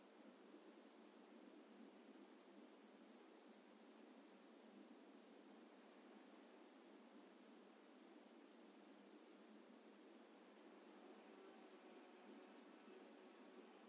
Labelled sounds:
Goldcrest (Regulus regulus)
- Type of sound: call
- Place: Bobingen / Schwettinger -in Bayern, Germany
- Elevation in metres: 516
- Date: 2020-11-21